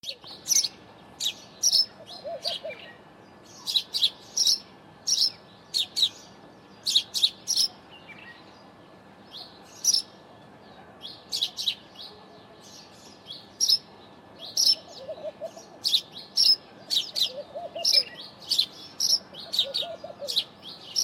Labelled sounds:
House Sparrow (Passer domesticus)
- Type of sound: song
- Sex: male
- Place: Cradock, Stormberg District, Eastern Cape, South Africa
- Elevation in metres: 900
- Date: 2018-08-24 07:30
- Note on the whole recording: Male bird seen calling from a tree in a farm garden in the early morning in late winter